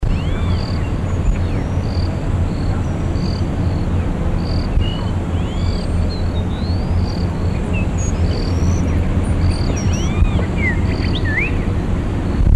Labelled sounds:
Bronze-brown Cowbird (Molothrus armenti)
- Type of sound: song
- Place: Cano Clarin Viejo, Palermo, Isla de Salamanca, Magdalena, Colombia
- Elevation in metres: 2
- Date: 2001-05-15 07:30